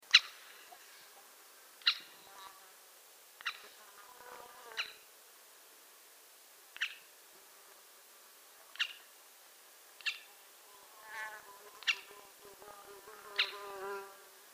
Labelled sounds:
California Thrasher (Toxostoma redivivum)
- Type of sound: call
- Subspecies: redivivum
- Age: adult
- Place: Llano El Conejo and El Huico N of Mike's Sky Ranch, Baja California, Mexico
- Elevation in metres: 1300
- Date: 2021-05-19 09:42
- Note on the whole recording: calls from 4 m up on interior perch in pinyon, taking off at the end